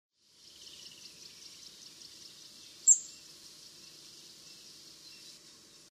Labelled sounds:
Spotted Flycatcher (Muscicapa striata)
- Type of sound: call
- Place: Letaba area, Kruger National Park, Limpopo, South Africa
- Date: 2013-02-10 08:00